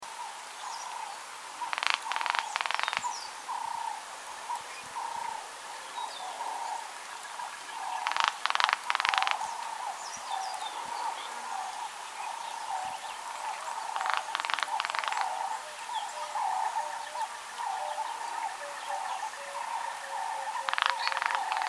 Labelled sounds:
Flappet Lark (Mirafra rufocinnamomea)
- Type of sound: song
- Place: Asante Africa Camp, Kilosa, Mikumi NP edge, Morogoro Region, Tanzania
- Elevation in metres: 550
- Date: 2017-10-11 09:51